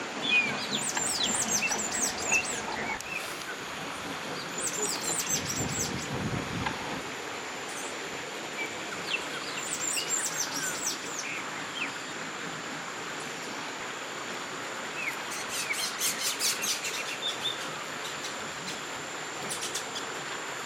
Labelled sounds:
Palm Tanager (Thraupis palmarum)
- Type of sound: flight call, song
- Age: adult
- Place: Caturaí-Goiás Rio dos peixes, Brazil
- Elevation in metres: 700
- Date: 2023-05-25 10:08
- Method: in the hand